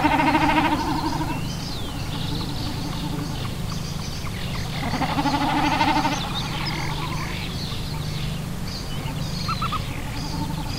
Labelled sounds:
Jack Snipe (Lymnocryptes minimus)
- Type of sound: song